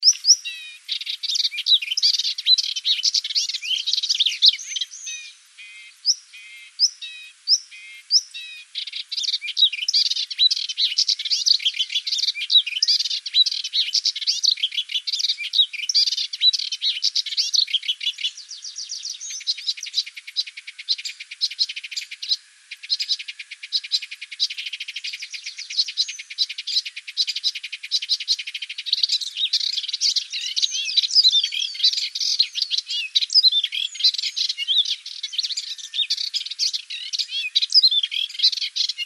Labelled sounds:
Melodious Warbler (Hippolais polyglotta)
- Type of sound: song
- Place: Doorn, Utrecht Hill Ridge, Utrecht, Netherlands
- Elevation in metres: 0
- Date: 2014-06-16 07:00